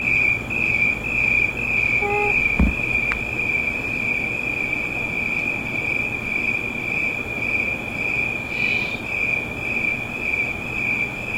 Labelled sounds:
Great Horned Owl (Bubo virginianus)
- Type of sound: begging call
- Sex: female
- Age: juvenile
- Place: East Loma Alta Drive, Altadena, Los Angeles County, California, United States
- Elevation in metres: 460
- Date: 2017-07-12 21:52
- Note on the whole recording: Begging calls by two juveniles and vocalizations by an adult female. Recorded in a residential neighborhood on the edge of town within ~300 m of chaparral. Equipment: Sony PCM-M10 recorder and a Sennheiser ME67 microphone. Edits to the file: trimmed and normalized to -3 dB